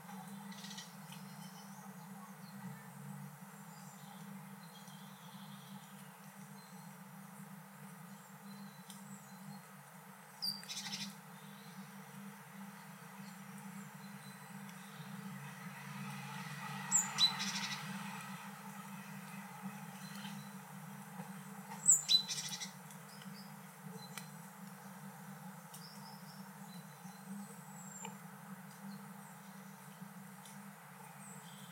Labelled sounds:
Great Tit (Parus major)
- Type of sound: alarm call